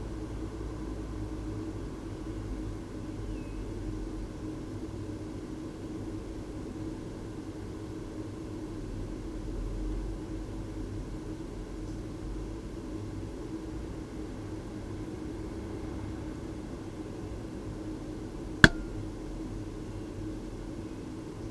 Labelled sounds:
Grey Plover (Pluvialis squatarola)
- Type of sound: nocturnal flight call
- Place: Breisgau-Hochschwarzwald (near Merzhausen), Freiburg, Baden-Württemberg, Germany
- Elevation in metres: 260
- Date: 2019-09-06 01:51
- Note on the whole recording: Olympus LS-11 recorder with a Telinga PRO-X parabolic microphone (MK2). Nocturnal migration. At least 2 individuals